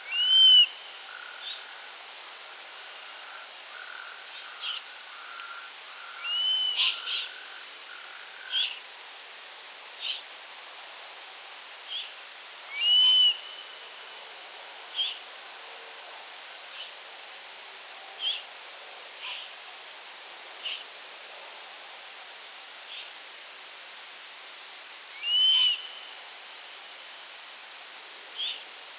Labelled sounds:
Eurasian Stone-curlew (Burhinus oedicnemus)